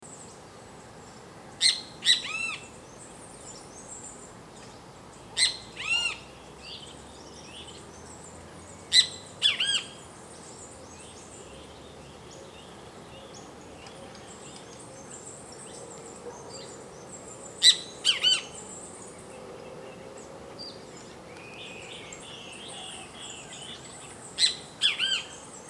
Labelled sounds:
Great Kiskadee (Pitangus sulphuratus)
- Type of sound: call, song
- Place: Zanjón del Burro, Cali, Valle del Cauca, Colombia
- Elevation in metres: 950
- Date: 2018-08-27 07:00